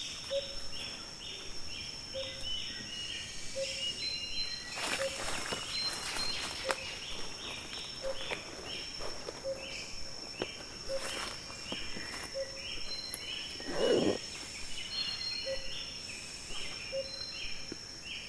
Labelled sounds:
Yellow-billed Barbet (Trachyphonus purpuratus)
- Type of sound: song